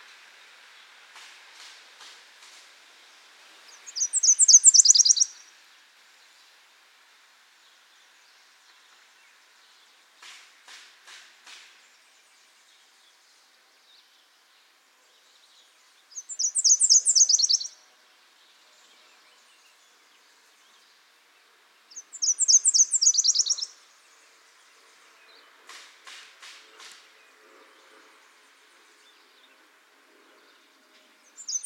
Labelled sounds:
Nashville Warbler (Leiothlypis ruficapilla)
- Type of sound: song